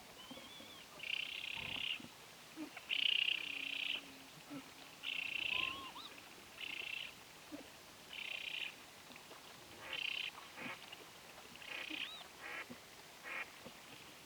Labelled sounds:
Eurasian Spoonbill (Platalea leucorodia)
- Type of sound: nocturnal flight call
- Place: Durgun, Khovd, Mongolia
- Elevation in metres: 1200
- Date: 2022-09-05 06:00